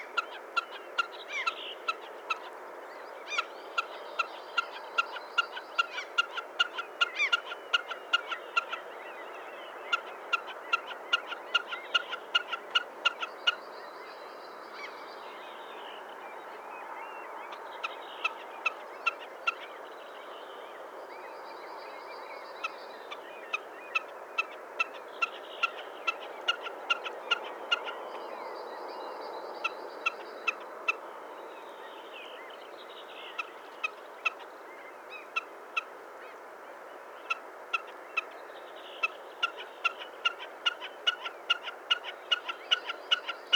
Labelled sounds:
Common Snipe (Gallinago gallinago)
- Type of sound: call